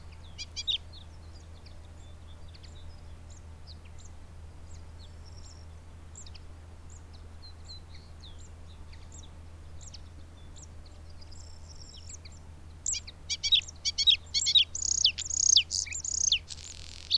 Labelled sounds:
Bluethroat (Luscinia svecica)
- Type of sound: song